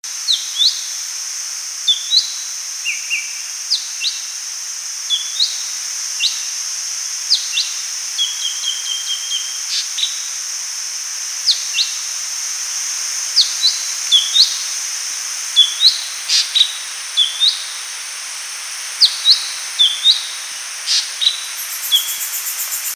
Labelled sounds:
Ashy Drongo (Dicrurus leucophaeus)
- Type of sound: song
- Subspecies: leucophaeus
- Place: Gunung Halimun National Park, Java, Indonesia
- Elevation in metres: 1000
- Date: 2009-06-05